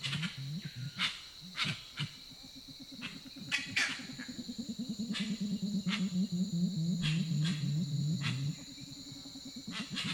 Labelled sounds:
Grey-winged Trumpeter (Psophia crepitans)